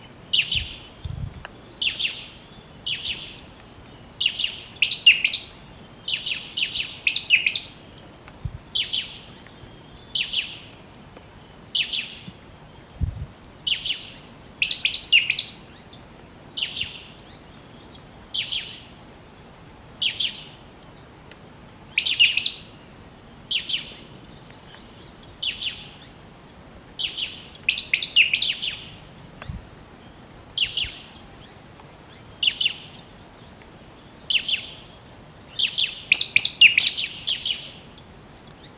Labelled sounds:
Beautiful Jay (Cyanolyca pulchra)
- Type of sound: call